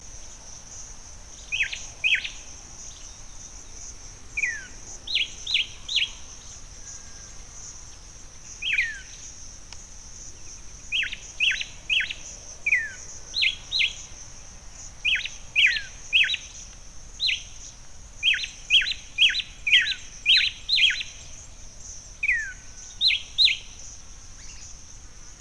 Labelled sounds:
Long-billed Wren (Cantorchilus longirostris)